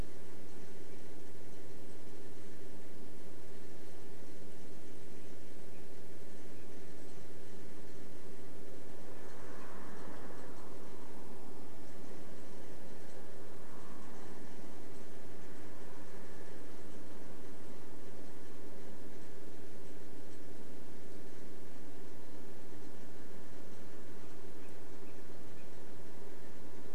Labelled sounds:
Tawny Owl (Strix aluco)
- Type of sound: call
- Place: La Roche-sur-Yon, Vendée, Pays de la Loire, France
- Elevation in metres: 60
- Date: 2020-06-30 02:30
- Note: Calls at 0:01 ; 0:05 and 0:25 High pass filter 220 Hz